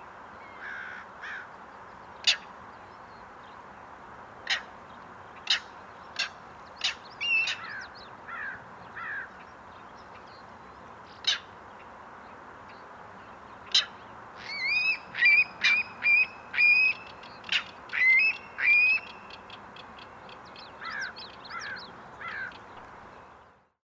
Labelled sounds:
Ridgway's Rail (Rallus obsoletus)
- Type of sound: call